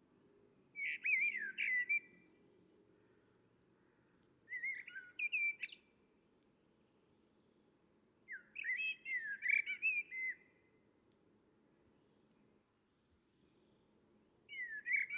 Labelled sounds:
Common Blackbird (Turdus merula)
- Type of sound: song